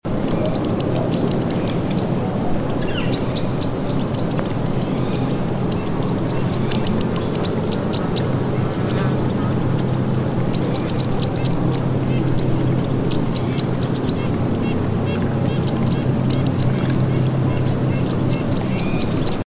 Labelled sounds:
California Quail (Callipepla californica)
- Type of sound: call
- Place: Rocky Point Bird Observatory, Metchosin, Vancouver Island, BC, Canada
- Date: 2012-09-08 10:02